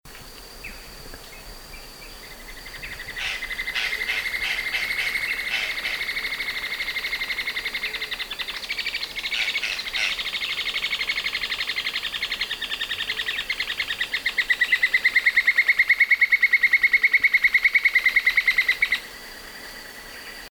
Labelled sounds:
Black-banded Woodcreeper (Dendrocolaptes picumnus)
- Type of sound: song
- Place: Laguna Volcanes, Santa Cruz, Bolivia
- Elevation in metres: 1100
- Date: 2019-09-23 09:26